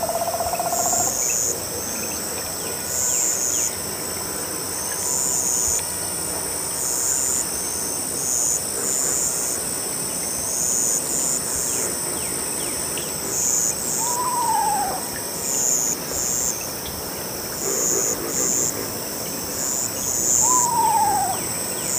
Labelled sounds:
Eastern Screech Owl (Megascops asio)
- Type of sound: song